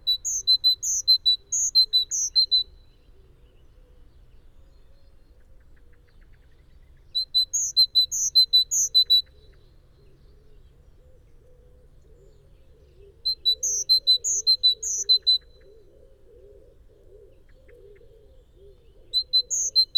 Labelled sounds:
Great Tit (Parus major)
- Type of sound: call